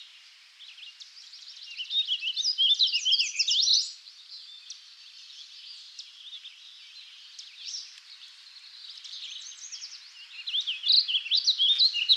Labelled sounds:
Warbling Vireo (Vireo gilvus)
- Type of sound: alarm call, song
- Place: BENNETT MEADOWS, NORTHFIELD, MA, United States
- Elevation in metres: 60
- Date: 2013-06-06 07:00